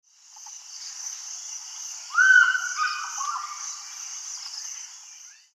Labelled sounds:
African Fish Eagle (Haliaeetus vocifer)
- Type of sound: call
- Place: Gwassi Hills (western foothills), Nyanza, Kenya
- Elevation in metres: 1150
- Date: 2015-10-31 10:00